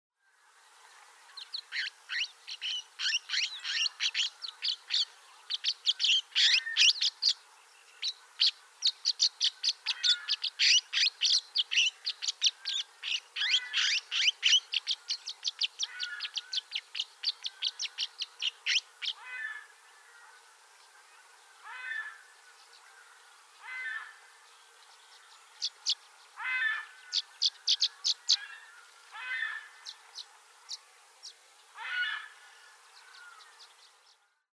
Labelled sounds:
Violet-green Swallow (Tachycineta thalassina)
- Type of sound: song
- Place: Mono Lake, south end, California, United States
- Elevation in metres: 2000
- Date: 2013-05-15 11:25
- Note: singing from a natural mineral formation (tufa) where they nest, by the lake